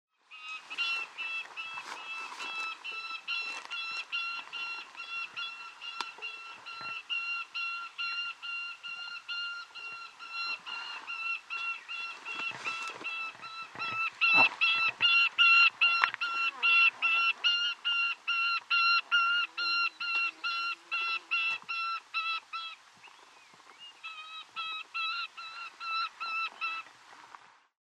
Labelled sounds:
Rock Kestrel (Falco rupicolus)
- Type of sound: call
- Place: Memel area, Free State, South Africa
- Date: 2014-10-25 09:00
- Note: Three birds soaring and calling